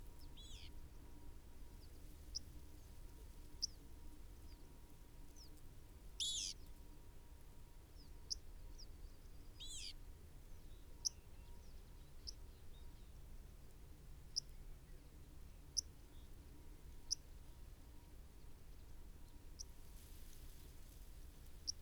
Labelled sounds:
Corn Bunting (Emberiza calandra)
- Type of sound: call
- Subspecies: calandra
- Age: adult
- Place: Ryedale District (near West Lutton), North Yorkshire, England, United Kingdom
- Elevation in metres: 110
- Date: 2021-07-25 07:43